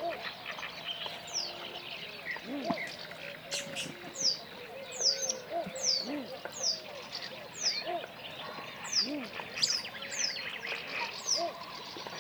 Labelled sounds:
Little Bittern (Ixobrychus minutus)
- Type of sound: song